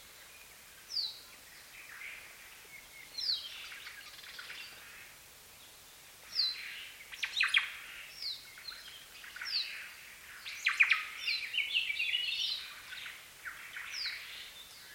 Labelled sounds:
Hawaii Akepa (Loxops coccineus)